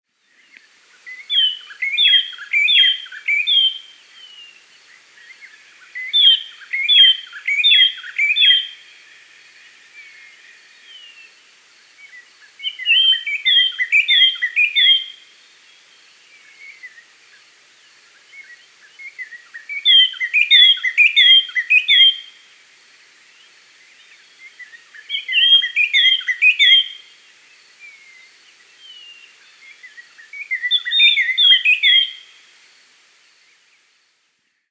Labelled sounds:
White-browed Robin-Chat (Cossypha heuglini)
- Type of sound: song
- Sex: female, male
- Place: Mjejane Private Game Reserve, Hectorspruit, Mpumalanga, South Africa
- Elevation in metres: 220
- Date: 2017-07-09 05:30
- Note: Duet between male and female of "Africa's finest songster" at dawn, in riverine bush